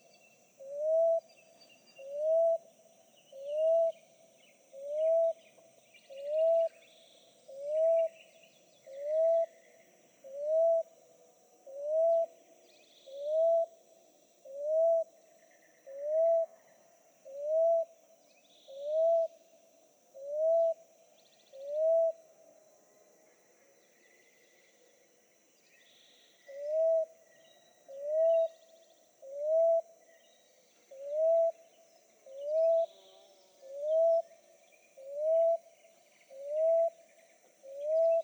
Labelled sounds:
Common Ground Dove (Columbina passerina)
- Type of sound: song